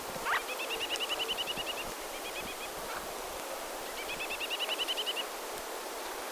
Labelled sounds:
Himalayan White-browed Rosefinch (Carpodacus thura)
- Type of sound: call
- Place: Sela pass area, Arrunachal Pradesh, India
- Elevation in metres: 3800
- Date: 2017-02-28 07:00
- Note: One on open slopes above the treeline at 3800m